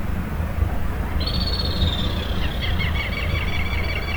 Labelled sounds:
Bogota Rail (Rallus semiplumbeus)
- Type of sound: song
- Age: adult
- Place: Ecoparque Sabana, Colombia
- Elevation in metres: 2600
- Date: 2019-11-07 09:00